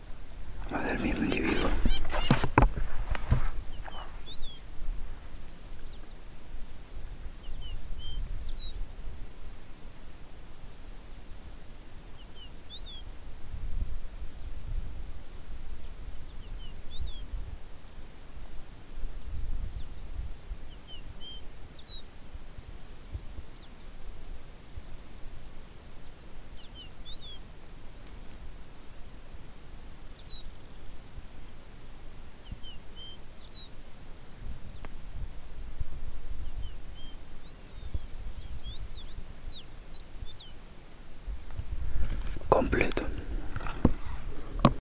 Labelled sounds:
Ibera Seedeater (Sporophila digiacomoi)
- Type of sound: song